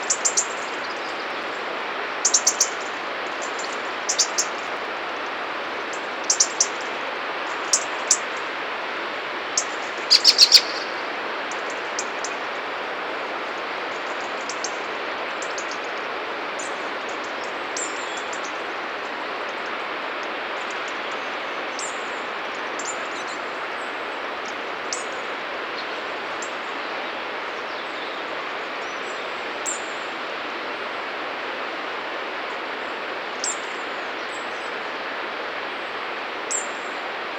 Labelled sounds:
European Robin (Erithacus rubecula)